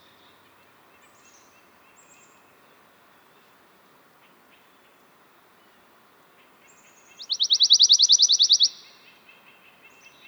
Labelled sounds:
Pine Warbler (Setophaga pinus)
- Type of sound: song